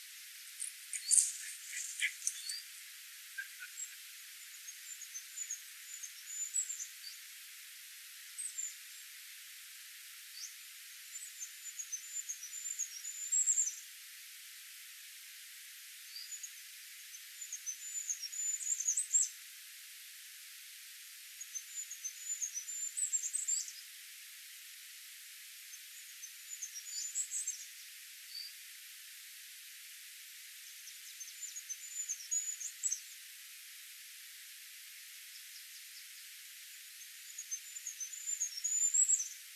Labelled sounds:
Goldcrest (Regulus regulus)
- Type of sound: song